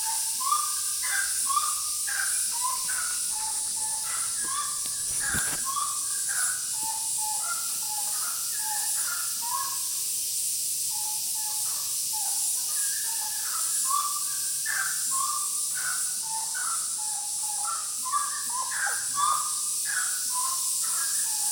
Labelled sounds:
Grey-cowled Wood Rail (Aramides cajaneus)
- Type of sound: call